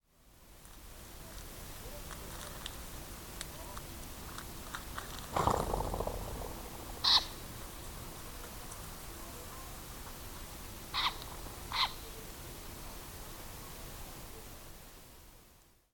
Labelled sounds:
Common Snipe (Gallinago gallinago)
- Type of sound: call, flight call
- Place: Robertsfors Ö, Robertsfors Municipality, Västerbottens län, Sweden
- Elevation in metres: 0
- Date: 2021-07-25 00:30